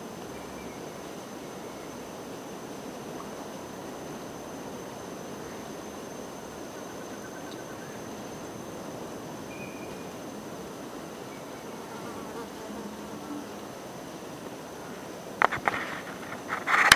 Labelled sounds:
Stripe-billed Aracari (Pteroglossus sanguineus)